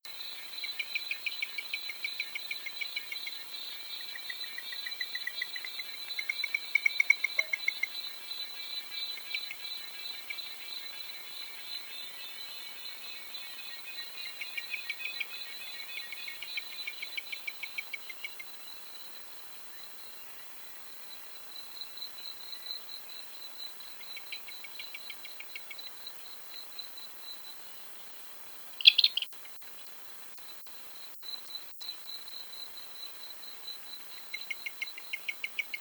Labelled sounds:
Crested Honey Buzzard (Pernis ptilorhynchus)
- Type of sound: call, rattling call
- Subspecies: orientalis
- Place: Northern Taiwan, Taiwan
- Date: 2021-07-07 08:22